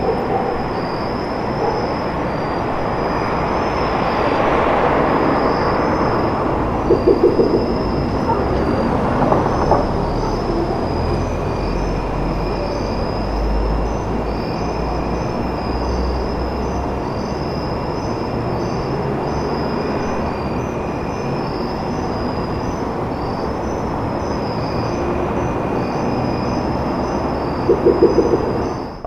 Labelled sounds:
Spectacled Owl (Pulsatrix perspicillata)
- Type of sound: call